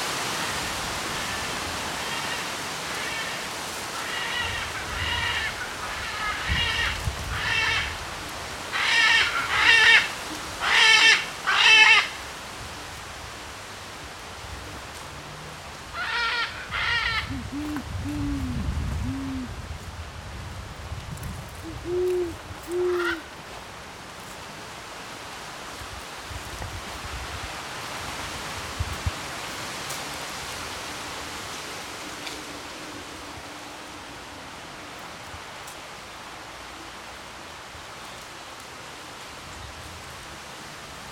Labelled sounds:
Great Horned Owl (Bubo virginianus)
- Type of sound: song